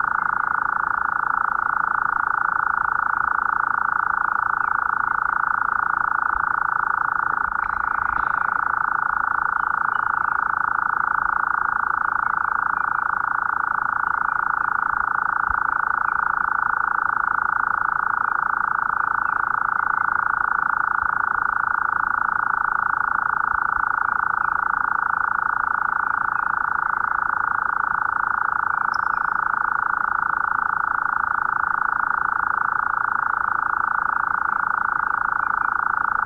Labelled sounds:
Rufous-cheeked Nightjar (Caprimulgus rufigena)
- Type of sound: song